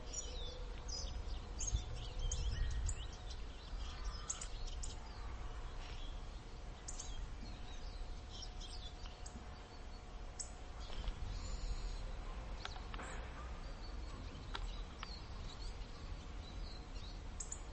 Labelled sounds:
Eurasian Siskin (Spinus spinus)
- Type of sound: call, song
- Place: Gmina Kęty (near Kęty), Powiat oświęcimski, Małopolskie, Poland
- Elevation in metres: 280
- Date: 2022-02-18 13:30